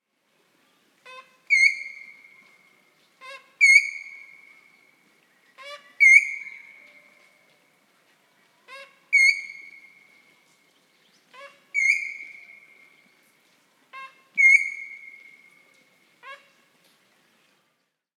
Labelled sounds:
Australian Ringneck (Barnardius zonarius)
- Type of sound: call
- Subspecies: semitorquatus
- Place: Tomingley Rd, Dryandra Woodland, Western Australia, Australia
- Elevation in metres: 340
- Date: 2017-07-31 08:00